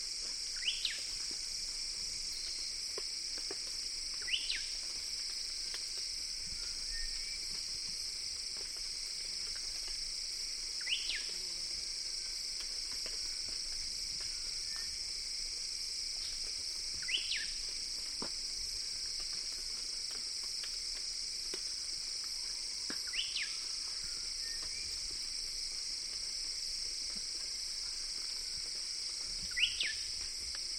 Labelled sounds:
Black-sided Robin (Poecilodryas hypoleuca)
- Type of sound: call
- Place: Kota Waisai, Kabupaten Raja Ampat, Papua Barat, Indonesia
- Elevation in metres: 30
- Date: 2017-09-05 07:30